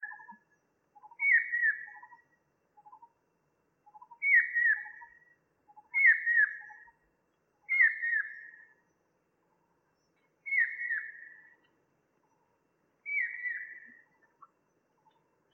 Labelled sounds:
Stork-billed Kingfisher (Pelargopsis capensis)
- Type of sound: song
- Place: Choam Ksant, Preah Vihear, Cambodia
- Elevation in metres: 110
- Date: 2015-03-07 16:00